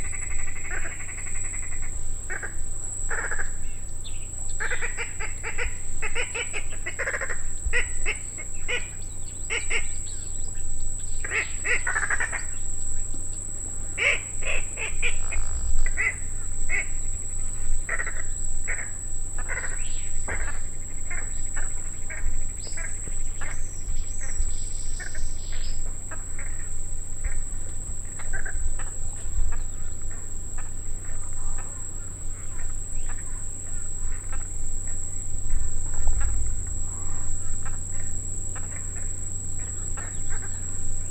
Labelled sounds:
Great Lizard Cuckoo (Coccyzus merlini)